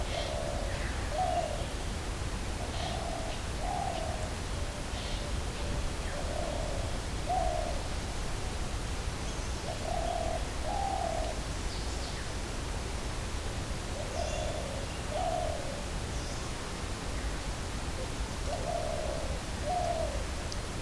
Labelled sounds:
Spotted Dove (Spilopelia chinensis)
- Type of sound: call
- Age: adult
- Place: National Botanic Garden, Mirpur, Dhaka District, Dhaka Division, Bangladesh
- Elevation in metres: 3
- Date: 2020-12-18 10:00
- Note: 0:20